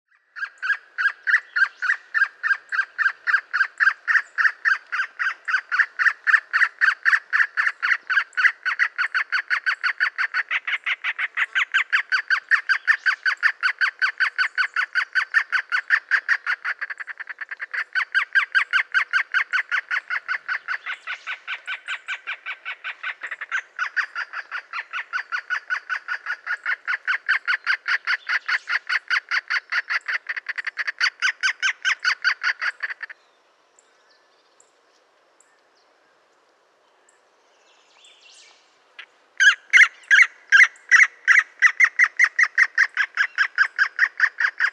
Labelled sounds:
Spot-winged Falconet (Spiziapteryx circumcincta)
- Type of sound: call
- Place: North-east of Taco Pozo, Chaco, Argentina
- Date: 2013-10-23 09:00